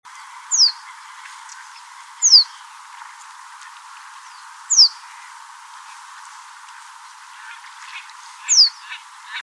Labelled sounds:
Common Reed Bunting (Emberiza schoeniclus)
- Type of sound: call
- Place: Huizerpier, Huizen, Netherlands
- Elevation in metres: 0
- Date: 2008-12-07 9:00
- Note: 'cheeew' call